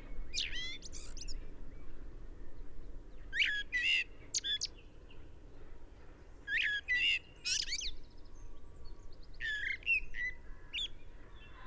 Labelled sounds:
Common Blackbird (Turdus merula)
- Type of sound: song